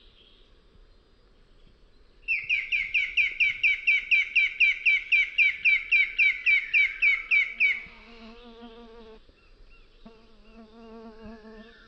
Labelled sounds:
Tsingy Wood Rail (Mentocrex beankaensis)
- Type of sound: song
- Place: Tsingy de Bemaraha, Madagascar
- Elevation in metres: 340
- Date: 2017-11-02 09:30